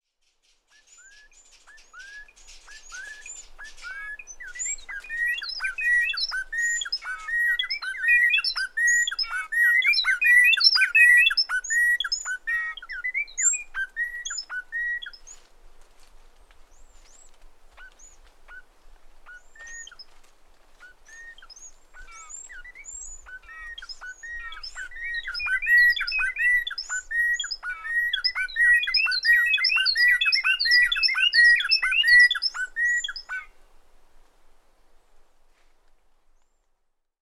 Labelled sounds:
Rufous Wren (Cinnycerthia unirufa)
- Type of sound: song
- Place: Chingaza, Colombia
- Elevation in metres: 2500